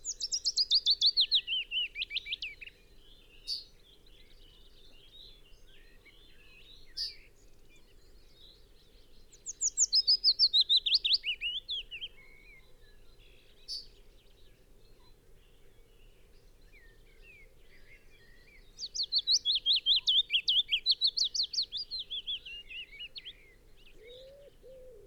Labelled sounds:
Willow Warbler (Phylloscopus trochilus)
- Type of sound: song